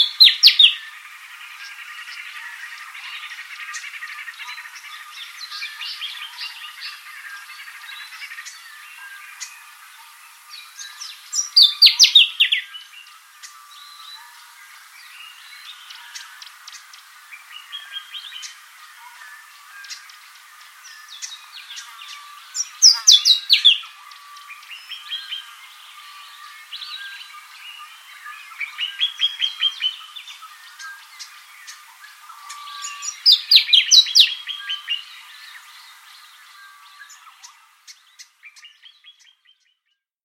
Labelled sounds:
Grey Sunbird (Cyanomitra veroxii)
- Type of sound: call